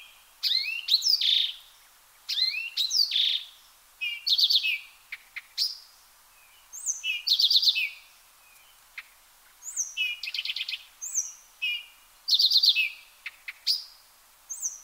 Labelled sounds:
Blyth's Reed Warbler (Acrocephalus dumetorum)